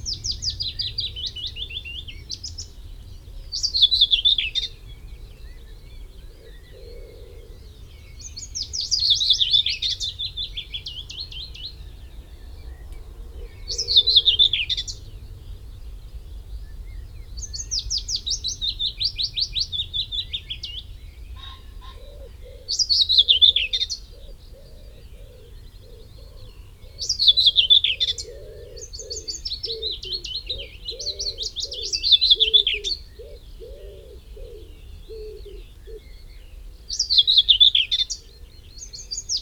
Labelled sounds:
Common Whitethroat (Curruca communis)
- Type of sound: song